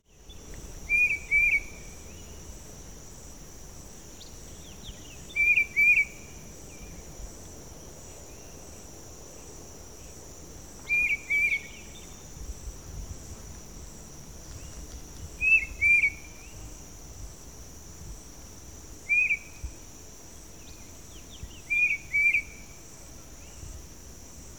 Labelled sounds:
Tufted Titmouse (Baeolophus bicolor)
- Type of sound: song
- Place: Three Lakes WMA, Kenansville, Osceola, Florida, United States
- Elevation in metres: 20
- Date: 2016-05-01 08:48
- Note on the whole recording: Singing from a Long Leaf Pine about 20 feet up and 20 feet away